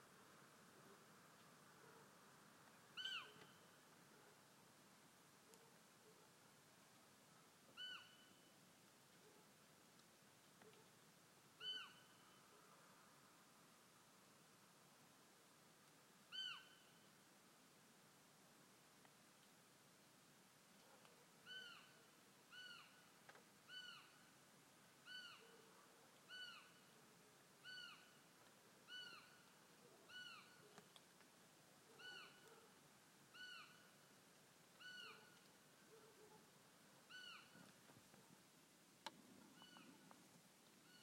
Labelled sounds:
Eurasian Scops Owl (Otus scops)
- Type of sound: alarm call